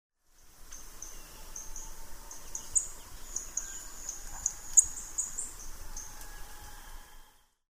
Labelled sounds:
Nuthatch Vanga (Hypositta corallirostris)
- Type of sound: call
- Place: Andasibe-Mantadia National Park, Toamasina, Madagascar
- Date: 2012-10-24 10:00